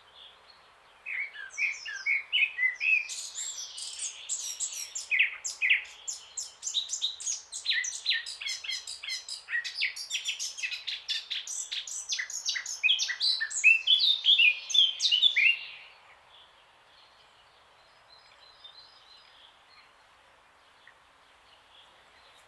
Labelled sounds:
Eurasian Blackcap (Sylvia atricapilla)
- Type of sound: song